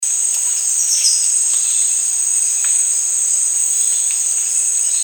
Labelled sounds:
Scarlet-and-white Tanager (Chrysothlypis salmoni)
- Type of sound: song
- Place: Reserva Ecologica Cotacachi-Cayapas, Esmeraldas, Ecuador
- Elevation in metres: 280
- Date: 2007-04-01 13:56
- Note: Short song. It is usually a few notes longer than this one